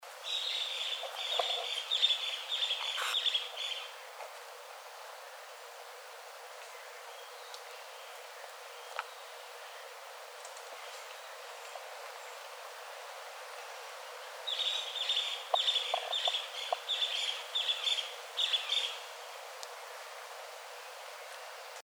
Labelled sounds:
Boat-billed Flycatcher (Megarynchus pitangua)
- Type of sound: call
- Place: El Caucho, Tumbes reserved zone, Peru
- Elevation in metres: 550
- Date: 2009-06-11 08:25
- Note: Response to playback (of recording from 9 June 2009) from a pair high in canopy on ridgetop of semi-deciduous forest